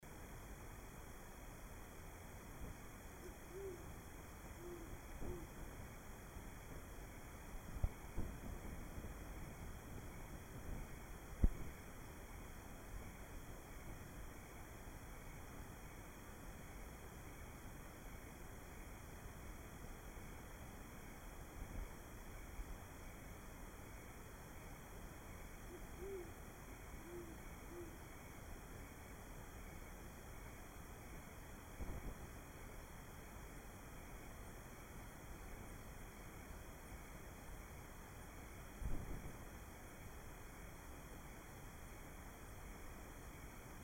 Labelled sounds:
Great Horned Owl (Bubo virginianus)
- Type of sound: song
- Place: Merced River, Mariposa County, California, United States
- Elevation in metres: 340
- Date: 2016-08-25 21:30
- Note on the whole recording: Editing: Removed some crickets from the background. Equipment: Olympus WS-822 digital recorder with Audio-technica ATR 6550 shotgun